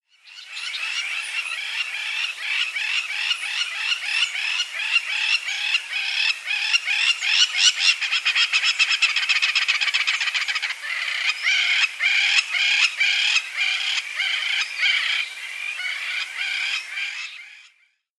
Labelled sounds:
Crowned Lapwing (Vanellus coronatus)
- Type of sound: flight call
- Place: Shaw Park, Bathurst District, Eastern Cape, South Africa
- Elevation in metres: 70
- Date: 2018-08-03 09:26
- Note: Group pf birds flying overhead